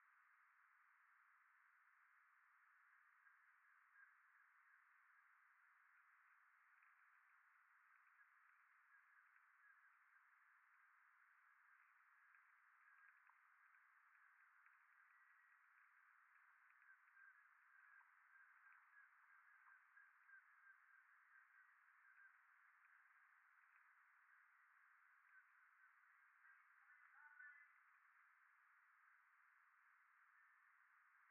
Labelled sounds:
Common Scoter (Melanitta nigra)
- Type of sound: nocturnal flight call
- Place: Great Britain (near Nafferton), East Riding of Yorkshire, England, United Kingdom
- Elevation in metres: 10
- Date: 2021-03-12 21:04
- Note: First Common Scoter flock of 2021 for my village